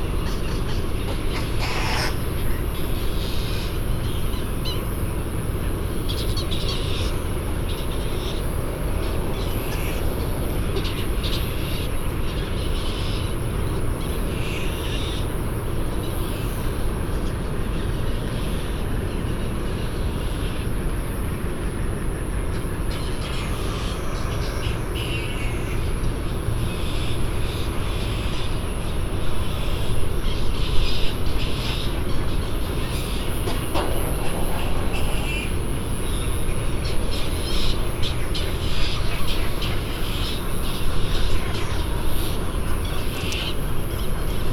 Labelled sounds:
Bonin Petrel (Pterodroma hypoleuca)